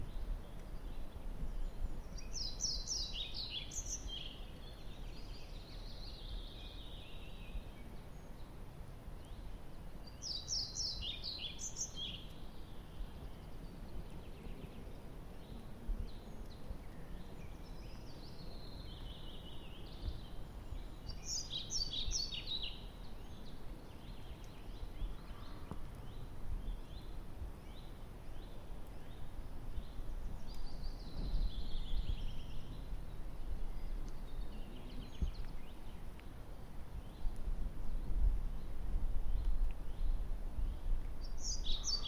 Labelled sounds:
European Pied Flycatcher (Ficedula hypoleuca)
- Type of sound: song
- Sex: male
- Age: adult
- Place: Nienburg/Weser (near Binnen), Detmold, Lower Saxony, Germany
- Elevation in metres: 60
- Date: 2022-04-30 15:30